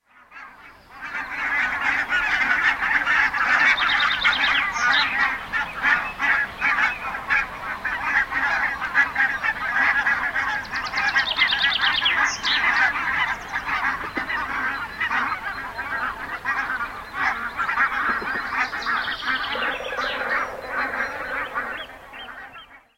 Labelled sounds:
Barnacle Goose (Branta leucopsis)
- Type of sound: call
- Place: Hurppu, Virolahti, Finland
- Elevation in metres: 0
- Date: 2009-05-16 06:00